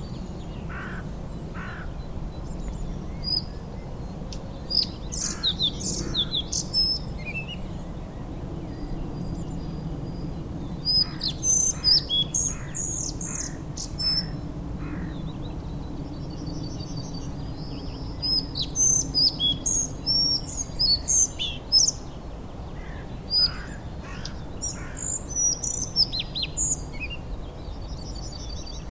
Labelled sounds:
Collared Flycatcher (Ficedula albicollis)
- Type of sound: song